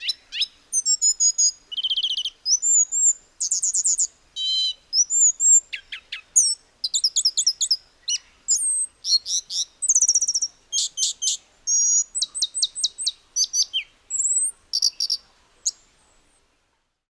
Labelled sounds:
Cassin's Flycatcher (Muscicapa cassini)
- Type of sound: song